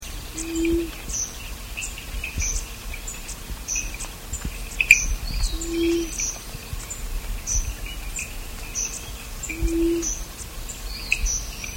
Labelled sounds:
White-throated Quail-Dove (Zentrygon frenata)
- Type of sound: song
- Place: Bolivia Old rd Cochabamba - V. Tunari, Camp 1; Carrasco NP, Cochabamba 2500 -, Bolivia
- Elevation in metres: 3400
- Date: 1997-10-22 5:45